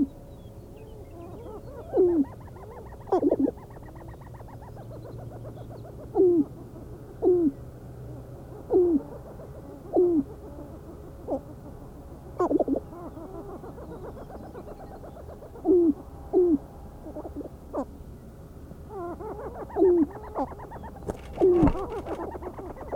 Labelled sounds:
Sharp-tailed Grouse (Tympanuchus phasianellus)